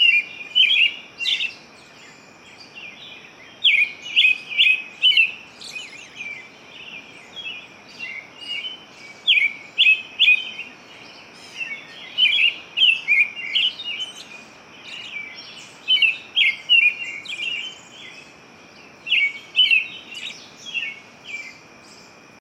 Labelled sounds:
American Robin (Turdus migratorius)
- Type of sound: song